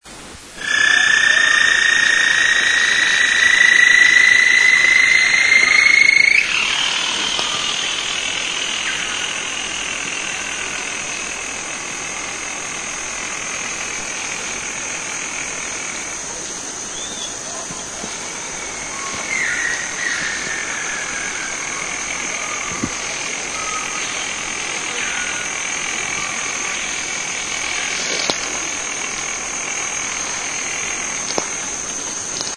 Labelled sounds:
Cinnamon-rumped Foliage-gleaner (Philydor pyrrhodes)
- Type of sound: song
- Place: Cocha Salvador, Manu National Park, Madre de Dios, Peru
- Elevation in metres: 650
- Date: 2006-09-23 08:30